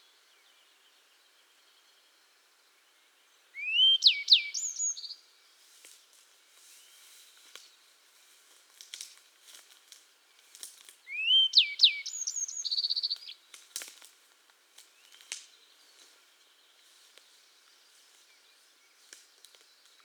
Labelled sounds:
Yellow-browed Bunting (Emberiza chrysophrys)
- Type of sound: song